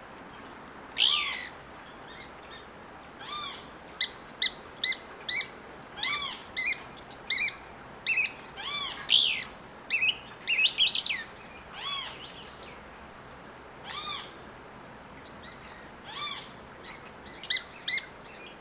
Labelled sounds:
Couch's Kingbird (Tyrannus couchii)
- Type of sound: call